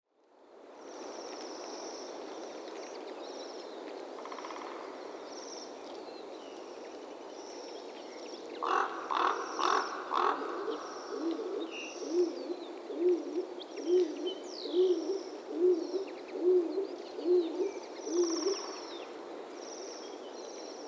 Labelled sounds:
Bohemian Waxwing (Bombycilla garrulus)
- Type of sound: call, flight call
- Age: adult
- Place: Gmina Augustów (near Augustów), Augustów County, Podlaskie Voivodeship, Poland
- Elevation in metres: 120
- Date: 2023-12-15 6:00